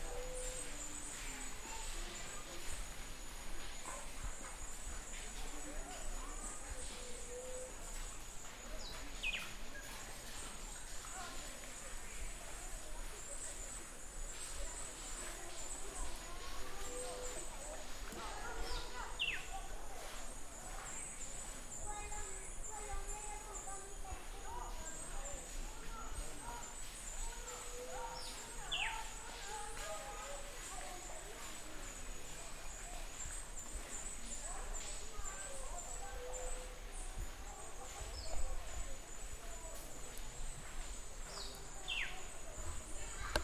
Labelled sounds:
Buff-breasted Wren (Cantorchilus leucotis)
- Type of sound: call